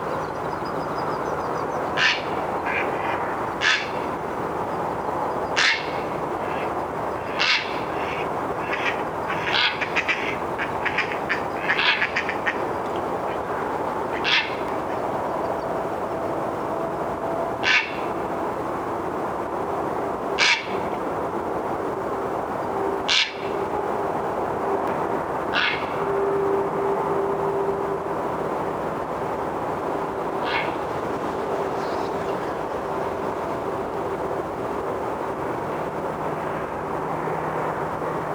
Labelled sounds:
Purple Heron (Ardea purpurea)
- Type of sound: nocturnal flight call